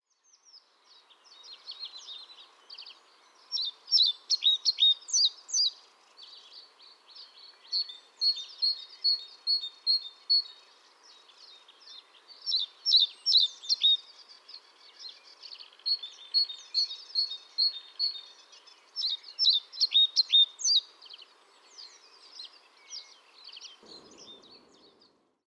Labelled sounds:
European Pied Flycatcher (Ficedula hypoleuca)
- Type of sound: song
- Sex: male
- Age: adult
- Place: Pumphusängen, Ågesta, Sweden
- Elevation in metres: 30
- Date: 2022-05-13 21:00